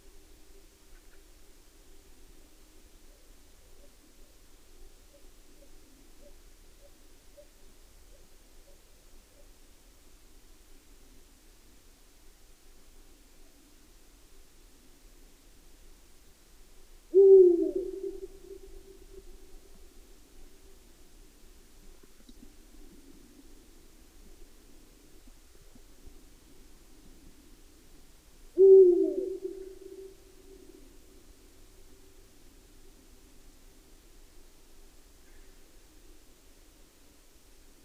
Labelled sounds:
Eurasian Eagle-Owl (Bubo bubo)
- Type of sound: song